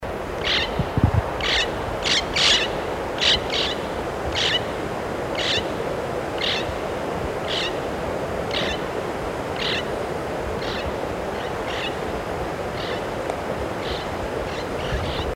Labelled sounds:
Red-billed Parrot (Pionus sordidus)
- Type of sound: flight call
- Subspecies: corallinus
- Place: Zamora-Chinchipe: near Panguri, Ecuador
- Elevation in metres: 1685
- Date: 2006-09-23 17:30
- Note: Humid forest with clearing